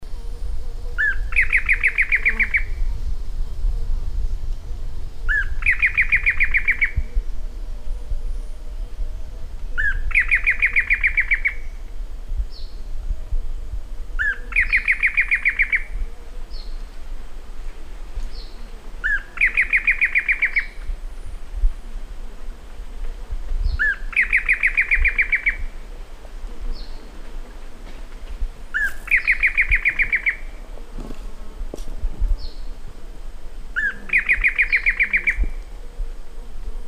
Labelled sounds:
Blackish Antbird (Cercomacroides nigrescens)
- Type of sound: call
- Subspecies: ochrogyna
- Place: Pousada Rio Azul, PA, Brazil
- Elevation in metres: 250
- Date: 2007-07-29 13:51